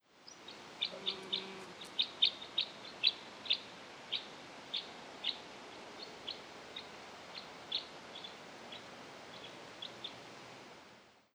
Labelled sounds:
Red Crossbill (Loxia curvirostra)
- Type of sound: flight call
- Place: Haddingen, Umeå Municipality, Västerbottens län, Sweden
- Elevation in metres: 120
- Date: 2021-08-02 16:00